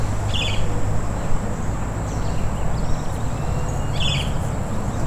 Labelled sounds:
Boat-billed Flycatcher (Megarynchus pitangua)
- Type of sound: song
- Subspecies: pitangua
- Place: Tocaima, Cundinamarca, Colombia
- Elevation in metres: 400
- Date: 2018-10-06 09:41